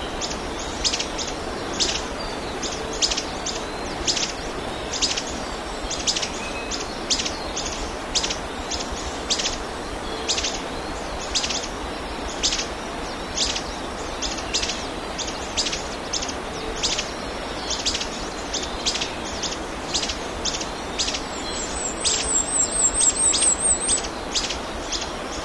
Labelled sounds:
Brown-capped Whitestart (Myioborus brunniceps)
- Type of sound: song